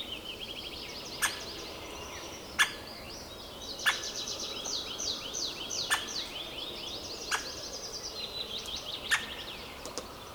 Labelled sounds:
White-backed Woodpecker (Dendrocopos leucotos)
- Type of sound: call